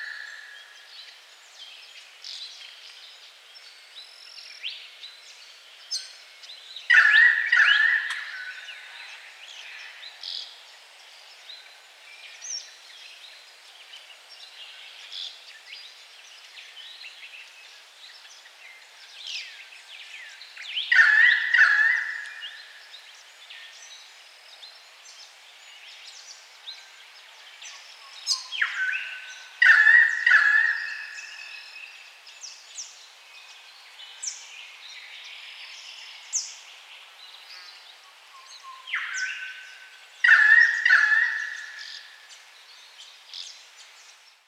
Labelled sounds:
Pied Currawong (Strepera graculina)
- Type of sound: song